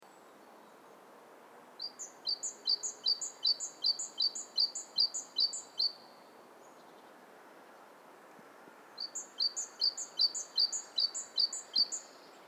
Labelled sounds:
Great Tit (Parus major)
- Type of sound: song
- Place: Auwald Bregenzerach, Bregenz, Vorarlberg, Austria
- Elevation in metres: 400
- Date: 2020-02-16